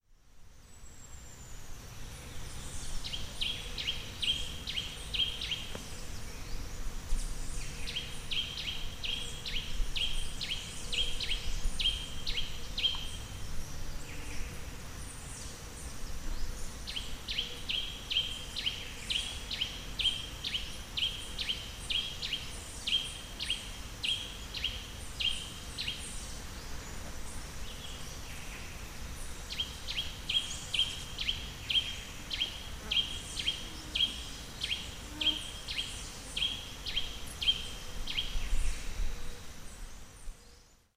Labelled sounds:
White-lined Tanager (Tachyphonus rufus)
- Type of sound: song
- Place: Almeirim, Pará, Brazil
- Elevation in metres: 170
- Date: 2017-05-15 08:35
- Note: Recording made in an Eucalyptus plantation